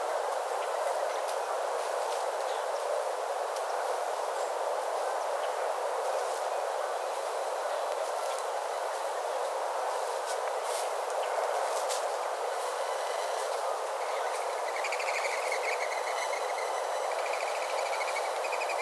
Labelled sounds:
Mourning Dove (Zenaida macroura)
- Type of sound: flight call